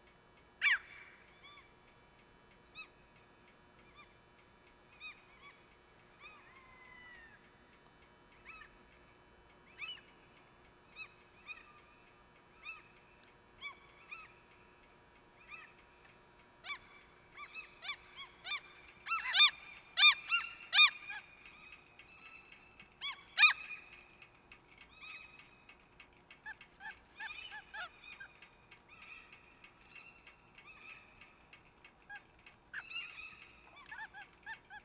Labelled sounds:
Short-billed Gull (Larus brachyrhynchus)
- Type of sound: call